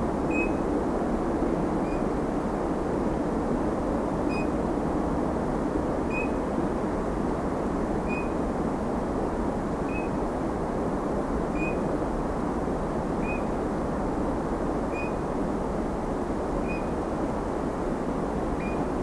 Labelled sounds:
Eurasian Bullfinch (Pyrrhula pyrrhula)